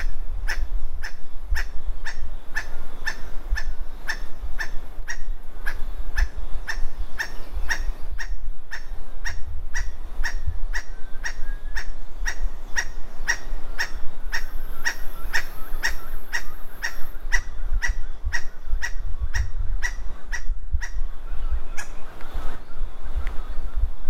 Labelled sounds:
White-throated Toucanet (Aulacorhynchus albivitta)
- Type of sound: song